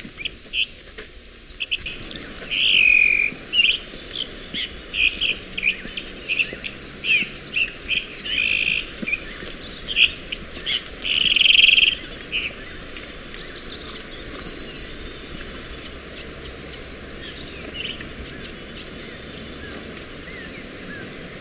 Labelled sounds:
Long-tailed Thrush (Zoothera dixoni)
- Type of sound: song